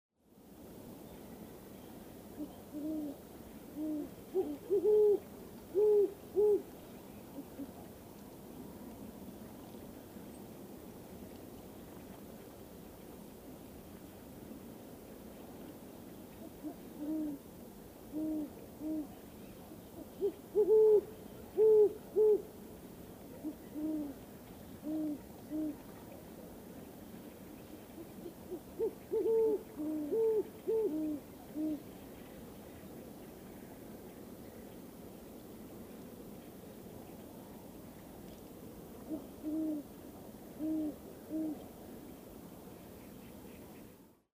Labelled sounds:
Great Horned Owl (Bubo virginianus)
- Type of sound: song
- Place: Whitewater Draw WA, near McNeal, Cochise Co, Arizona, United States
- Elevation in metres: 1200
- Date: 2012-02-05 05:12